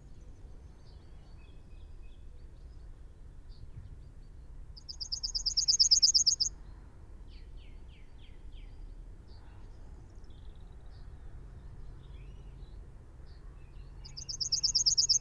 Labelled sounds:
Yellowhammer (Emberiza citrinella)
- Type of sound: song